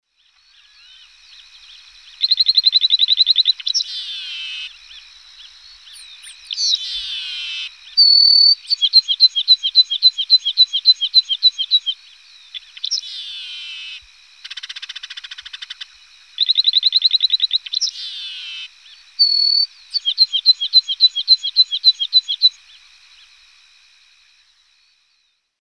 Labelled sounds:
Chestnut-capped Blackbird (Chrysomus ruficapillus)
- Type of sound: song
- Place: Ceibas, Entre Rios, Argentina
- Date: 2001-12-01